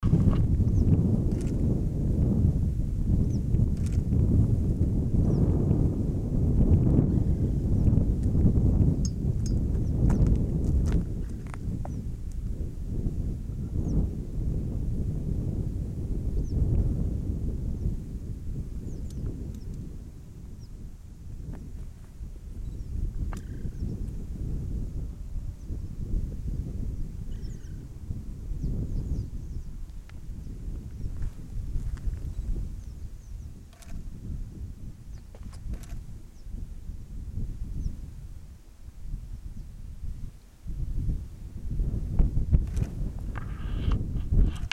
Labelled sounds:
Pallid Harrier (Circus macrourus)
- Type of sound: call, display call
- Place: Finsterwolde, Oldambt, Groningen, Netherlands
- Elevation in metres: 0
- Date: 2014-05-03 09:00
- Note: 3rd year male displaying